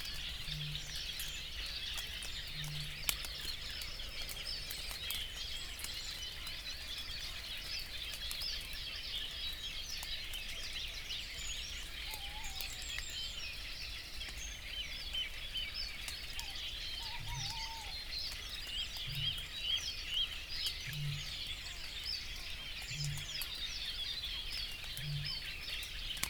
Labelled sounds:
Eurasian Bittern (Botaurus stellaris)
- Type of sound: song